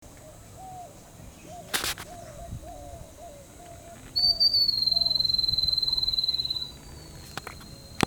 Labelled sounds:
Grey-throated Babbler (Stachyris nigriceps)
- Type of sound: call
- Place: Bazarghat F.V., Karimganj, Assam, India
- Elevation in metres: 50
- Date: 2014-12-21 08:30
- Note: I heard two birds calling to each other from either side of a forest track. Later, one of them briefly appeared from the undergrowth (observed for enough time to identify but not enough to photograph)